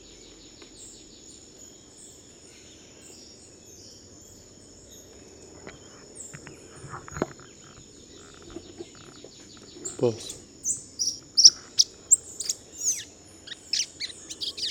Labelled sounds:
Scaly-breasted Hummingbird (Phaeochroa cuvierii)
- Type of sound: song